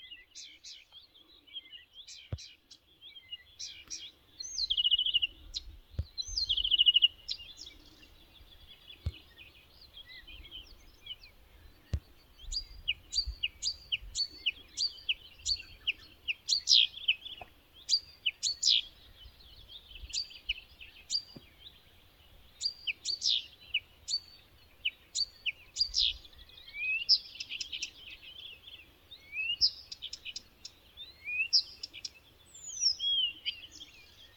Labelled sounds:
Blyth's Reed Warbler (Acrocephalus dumetorum)
- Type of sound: song